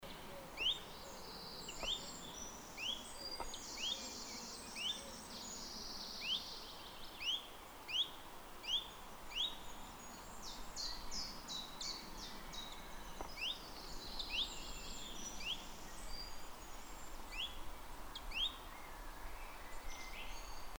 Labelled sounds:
Common Chiffchaff (Phylloscopus collybita)
- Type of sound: alarm call
- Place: Northaw, Herts, United Kingdom
- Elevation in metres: 120
- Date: 2016-04-30 08:40